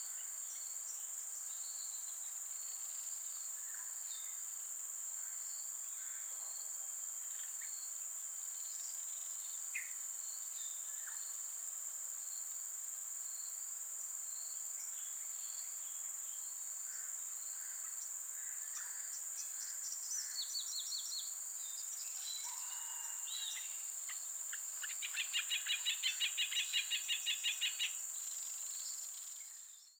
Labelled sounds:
Pied Triller (Lalage nigra)
- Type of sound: song